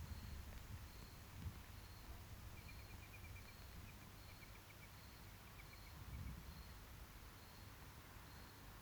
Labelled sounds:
Eurasian Whimbrel (Numenius phaeopus)
- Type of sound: nocturnal flight call
- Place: Waltenheim, Haut-Rhin, Grand Est, France
- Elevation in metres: 280
- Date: 2020-05-17 23:55
- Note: Could this be a Little Grebe without the introducing calls ? Recorded with Olympus LS-P4 Filters used : High-pass filter 1000 Hz -12dB